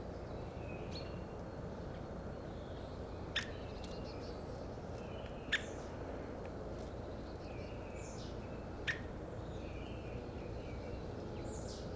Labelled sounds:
White-backed Woodpecker (Dendrocopos leucotos)
- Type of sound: call